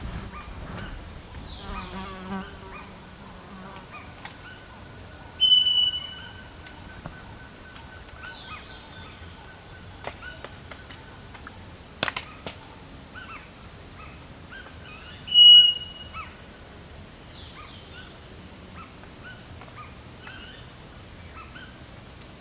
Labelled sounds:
Southern Nightingale-Wren (Microcerculus marginatus)
- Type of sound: song